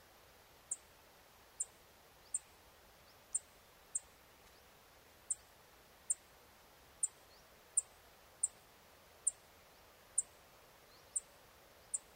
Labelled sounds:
Cirl Bunting (Emberiza cirlus)